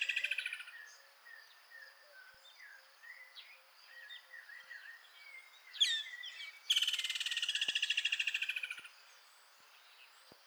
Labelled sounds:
Woodland Kingfisher (Halcyon senegalensis)
- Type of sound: song